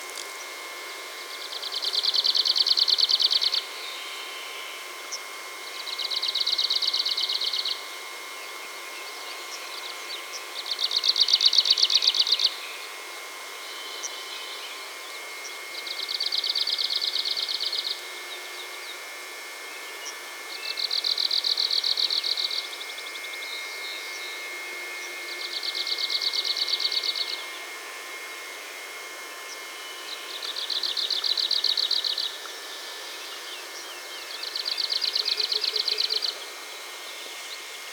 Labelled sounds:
Arctic Warbler (Phylloscopus borealis)
- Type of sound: song
- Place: Kabansk, Kabansky District, Buryatiya Republits, Russian Federation
- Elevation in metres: 460
- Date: 2019-06-21 05:00